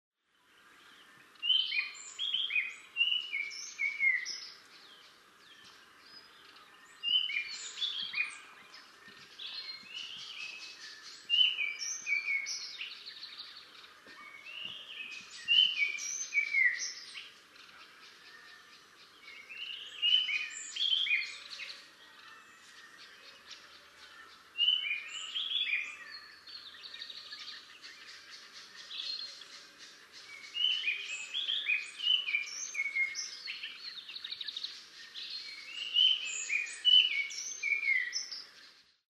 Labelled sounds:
Orange Ground Thrush (Geokichla gurneyi)
- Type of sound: song
- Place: Xumeni Forest, Kwazulu-Natal, South Africa
- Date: 2014-10-30 09:00